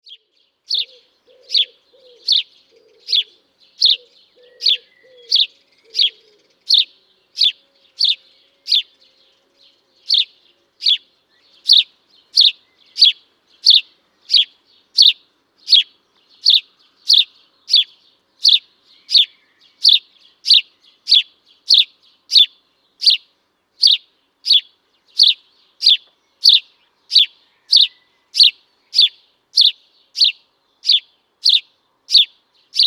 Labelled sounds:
House Sparrow (Passer domesticus)
- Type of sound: song
- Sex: male
- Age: adult
- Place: Össby, Öland, Sweden
- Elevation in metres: 0
- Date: 2019-05-22 17:02